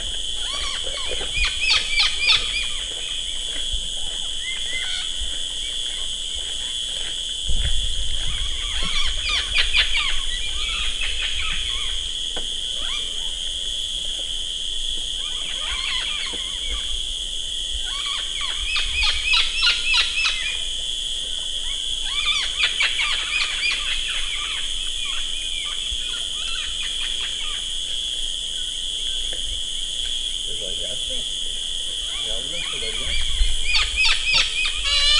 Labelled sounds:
Red-fan Parrot (Deroptyus accipitrinus)
- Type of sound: song
- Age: adult
- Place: Mitú, Vaupes, Colombia
- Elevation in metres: 170
- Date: 2024-01-23 14:00
- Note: natural vocalizations of three individuals feeding on leaf shoots and apparently engaging in courtship behavior